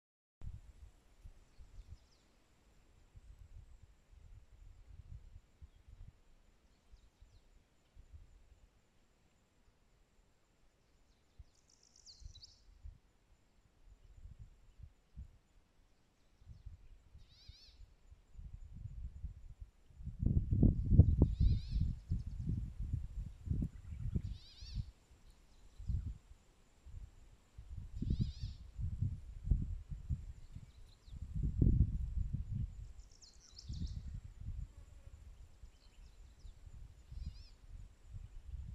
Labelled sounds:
Gosling's Bunting (Emberiza goslingi)
- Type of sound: call, song
- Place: Yekepa, Yarmein, Nimba, Liberia
- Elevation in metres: 1000
- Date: 2021-12-11 12:00